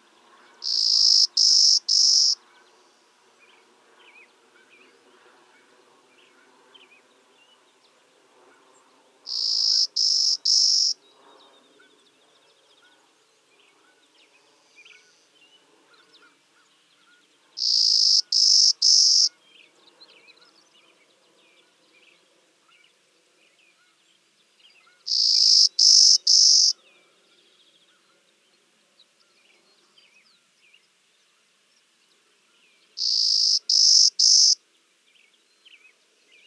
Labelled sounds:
Clay-colored Sparrow (Spizella pallida)
- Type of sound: song